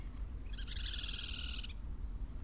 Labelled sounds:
Rufous-faced Crake (Laterallus xenopterus)
- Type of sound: call
- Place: Botucatu, São Paulo, Brazil
- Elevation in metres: 850
- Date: 2019-08-16 09:00